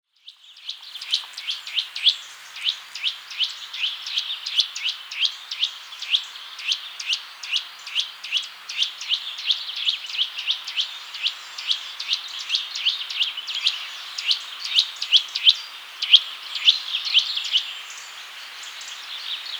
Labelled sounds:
Eurasian Nuthatch (Sitta europaea)
- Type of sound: call
- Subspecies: hispaniensis
- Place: Ifrane NP, Morocco
- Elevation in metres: 1750
- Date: 2014-03-12 8:00
- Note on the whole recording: Heavy trafic noise reduction